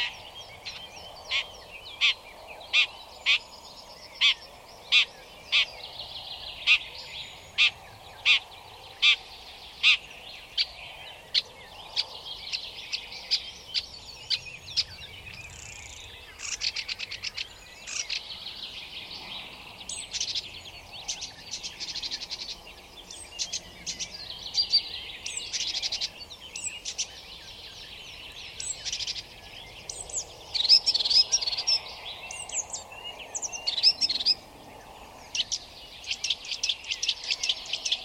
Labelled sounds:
Red-backed Shrike (Lanius collurio)